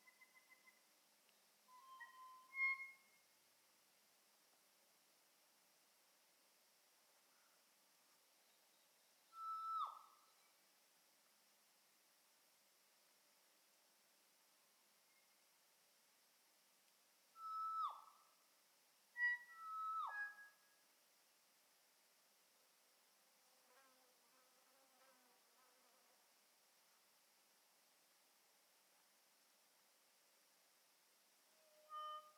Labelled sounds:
North Island Kokako (Callaeas wilsoni)
- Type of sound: song